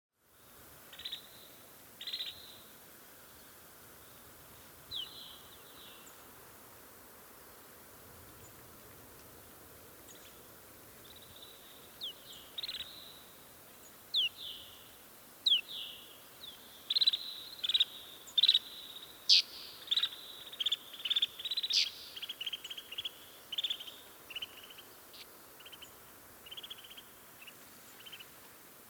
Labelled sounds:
Snow Bunting (Plectrophenax nivalis)
- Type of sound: flight call
- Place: Forest Road 152 area, off of Gunflint Trail, Superior National Forest (near Grand Marais), Cook County, Minnesota, United States
- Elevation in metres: 550
- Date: 2014-10-28 10:23
- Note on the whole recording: I was searching for Snow Buntings at a large open gravel covered area where I saw a number of them several days before. At first I couldn't find any, but then one found me: it was very close and it was walking my way. I followed it closely, taking pictures. It then spotted another Snow Bunting (better company than me) flying overhead, so it flew up to greet it while calling. They both returned near me while contining to call. I quickly grabbed my microphone and recorded most of the action